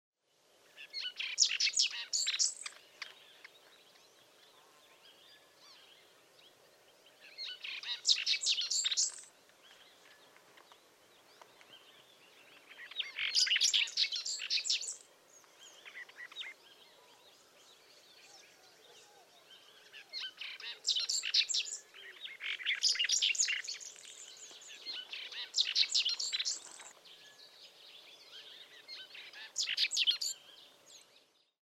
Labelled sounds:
Lark-like Bunting (Emberiza impetuani)